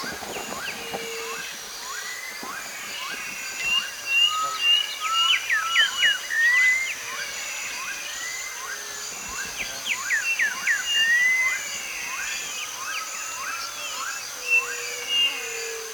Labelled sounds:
Striped Cuckoo (Tapera naevia)
- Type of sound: call, song, subsong
- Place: San Ramon (near San Ramón), Mamore, Beni Department, Bolivia
- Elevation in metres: 140
- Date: 2022-01-29 18:42